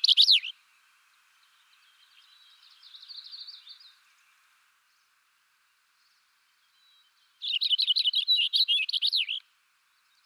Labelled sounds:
Cassin's Finch (Haemorhous cassinii)